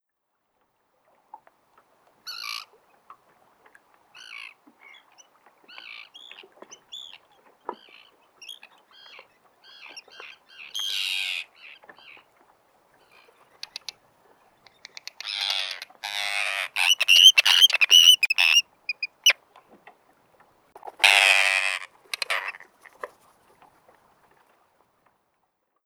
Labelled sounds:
Arctic Tern (Sterna paradisaea)
- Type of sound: alarm call, call
- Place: Rumpo, Vormsi Parish, Lääne maakond, Estonia
- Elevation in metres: 0
- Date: 2021-05-23 09:00